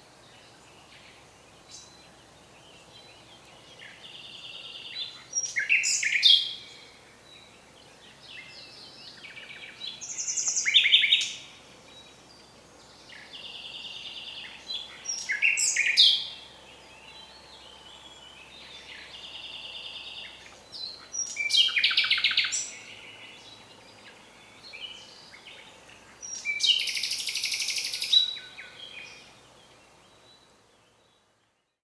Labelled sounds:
Common Nightingale (Luscinia megarhynchos)
- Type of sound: song